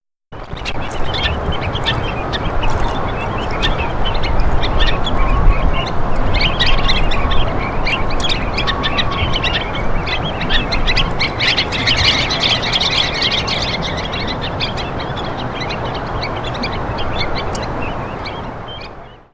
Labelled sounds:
Dunlin (Calidris alpina)
- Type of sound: call
- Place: Dublin, Dublin City, County Dublin, Ireland
- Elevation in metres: 0
- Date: 2017-05-27 08:00